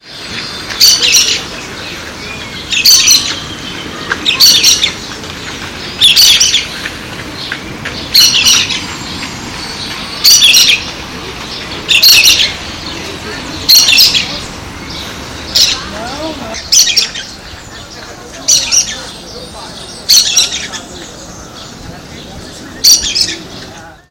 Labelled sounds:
Yellow-chevroned Parakeet (Brotogeris chiriri)
- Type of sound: call
- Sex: female
- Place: Moinhos de Vento Park, Porto Alegre, Rio Grande do Sul state, Brazil
- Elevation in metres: 30
- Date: 2013-11-03 09:00
- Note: Introduced species